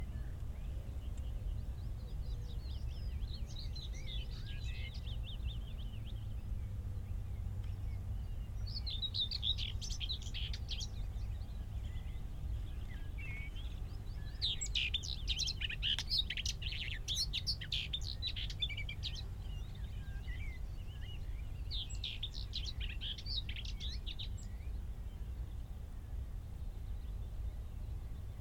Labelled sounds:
Common Whitethroat (Curruca communis)
- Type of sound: imitation, song
- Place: Lough Boora, County Offaly, Ireland
- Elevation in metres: 50
- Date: 2022-05-28 07:30